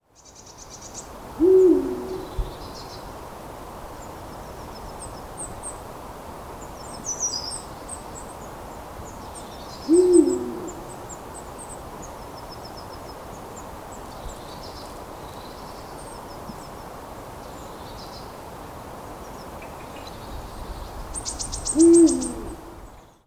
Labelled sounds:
Eurasian Eagle-Owl (Bubo bubo)
- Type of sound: song
- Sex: male
- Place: Mölndal, Mölndal Municipality, Västra Götaland County, Sweden
- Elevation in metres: 50
- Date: 2022-01-25 16:30